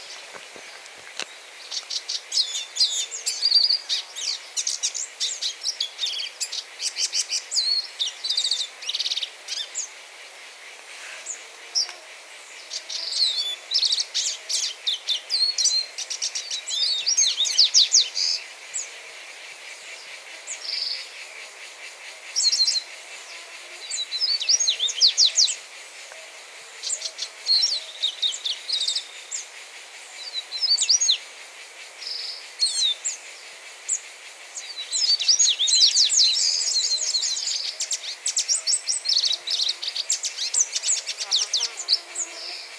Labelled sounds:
Lesser Goldfinch (Spinus psaltria)
- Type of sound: song
- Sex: male
- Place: Mana Dulce, Cundinamarca, Colombia
- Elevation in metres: 380
- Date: 2020-04-04 09:30
- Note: same ind. as XC541913